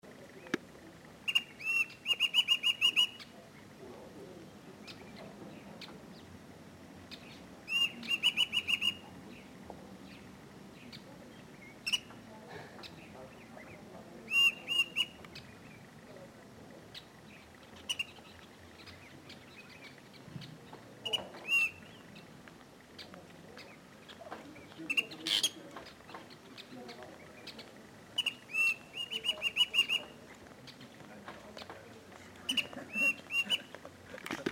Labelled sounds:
Fork-tailed Drongo (Dicrurus adsimilis)
- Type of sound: song
- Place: Okaukuejo Rest Camp, Etosha National Park, Namibia
- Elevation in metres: 1100
- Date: 2016-06-22 16:00
- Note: An individual singing from an acacia tree